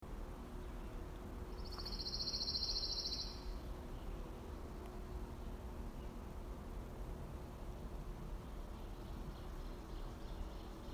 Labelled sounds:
Ovenbird (Seiurus aurocapilla)
- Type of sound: song
- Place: Rhode Island (near Exeter), Washington County, Rhode Island, United States
- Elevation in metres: 90
- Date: 2017-05-18 10:00
- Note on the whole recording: Soundscape recorded in pine forest near water using iPhone 7 and amplified via GarageBand